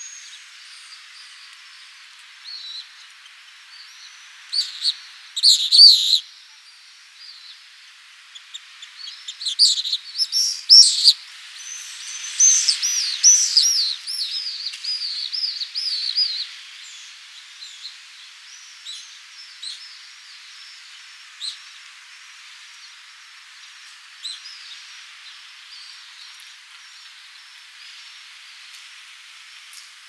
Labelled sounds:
Pallid Swift (Apus pallidus)
- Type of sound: flight call